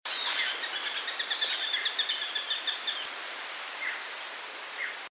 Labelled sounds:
Red-stained Woodpecker (Veniliornis affinis)
- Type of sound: call
- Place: Estação Ecológica de Murici, Alagoas, Brazil
- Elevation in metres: 110
- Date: 2013-01-12 13:00
- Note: Response to playback from a pair moving between 5-10m up with a mixed-species flock in 15m-tall semihumid forest